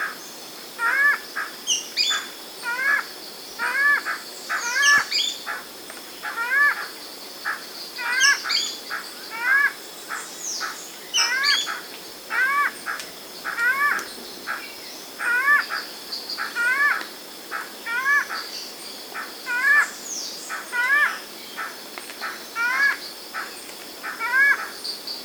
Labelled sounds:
Variable Antshrike (Thamnophilus caerulescens)
- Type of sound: call